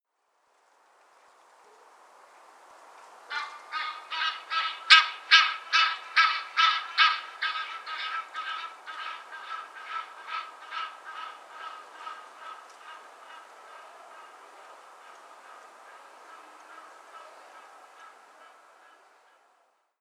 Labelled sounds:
Egyptian Goose (Alopochen aegyptiaca)
- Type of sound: flight call
- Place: Arnhem, Arnhem, Gelderland, Netherlands
- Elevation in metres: 10
- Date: 2019-03-03 00:48